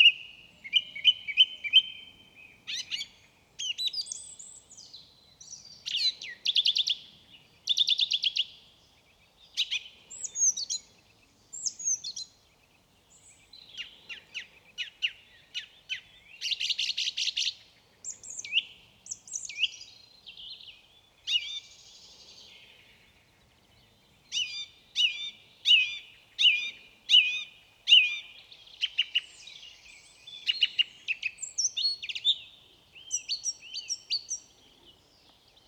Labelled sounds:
Song Thrush (Turdus philomelos)
- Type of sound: song